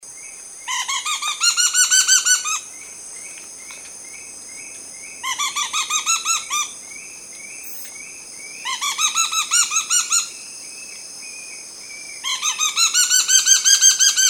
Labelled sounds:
Lemon-spectacled Tanager (Chlorothraupis olivacea)
- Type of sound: call, song
- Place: Sendero El Valle - Utria (second part), Colombia
- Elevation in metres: 30
- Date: 2014-03-06